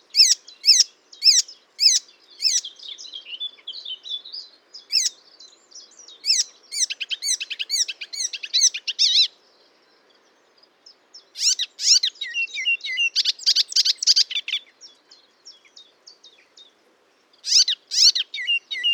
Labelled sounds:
Icterine Warbler (Hippolais icterina)
- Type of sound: song